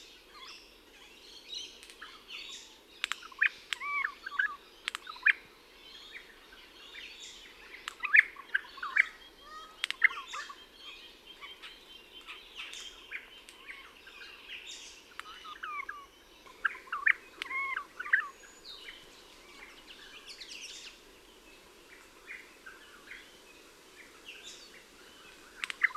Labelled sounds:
Regent Honeyeater (Anthochaera phrygia)